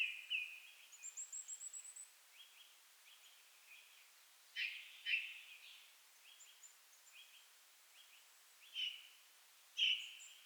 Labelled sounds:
Ring Ouzel (Turdus torquatus)
- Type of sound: song